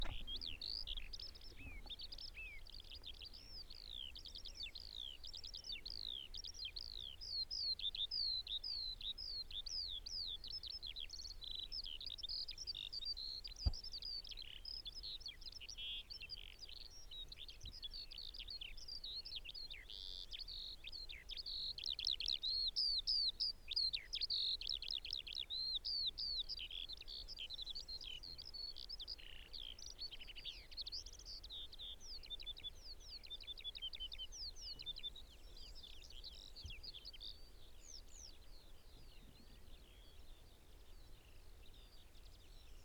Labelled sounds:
Eurasian Skylark (Alauda arvensis)
- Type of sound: song
- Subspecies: arvensis
- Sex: male
- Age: adult
- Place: Ryedale District, (near West Lutton), North Yorkshire, England, United Kingdom
- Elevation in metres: 120
- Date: 2021-06-06 06:55